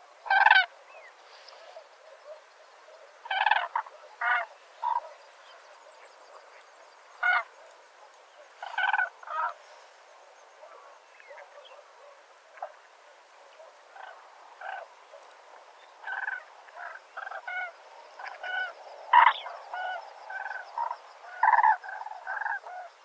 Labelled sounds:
Common Crane (Grus grus)
- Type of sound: flight call